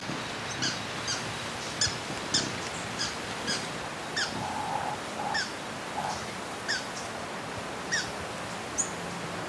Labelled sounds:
Brazilian Ruby (Clytolaema rubricauda)
- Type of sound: ID certainty 100%. (Archiv. tape 328 side A track 31 seq. A)